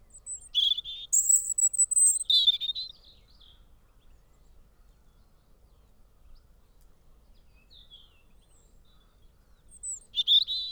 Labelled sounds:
European Robin (Erithacus rubecula)
- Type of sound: song